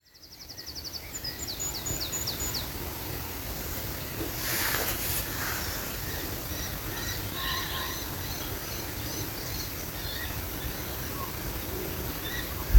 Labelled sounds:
Common Kestrel (Falco tinnunculus)
- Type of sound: alarm call, call
- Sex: female
- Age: adult
- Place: Niton, Isle of Wight, England, United Kingdom
- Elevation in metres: 90
- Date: 2021-05-01 08:00
- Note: 00:05